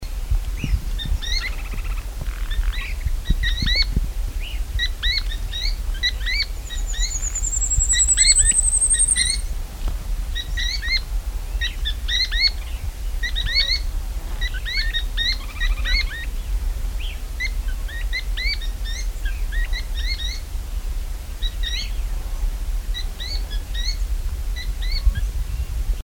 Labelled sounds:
Azara's Spinetail (Synallaxis azarae)
- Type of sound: call, song
- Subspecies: samaipatae
- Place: Chuquisaca: Virquipampa Campamento, 14.2 km SE Padilla, Bolivia
- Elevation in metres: 2630
- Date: 2023-01-16 07:41